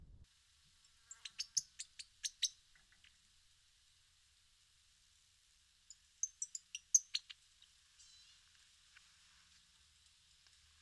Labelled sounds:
Pyrrhuloxia (Cardinalis sinuatus)
- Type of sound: song
- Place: Ahome, Sinaloa, Mexico
- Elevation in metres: 50
- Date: 2020-03-14 10:00
- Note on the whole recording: wildtronics mono amplified , DR05 tascam audacity normalized -10 db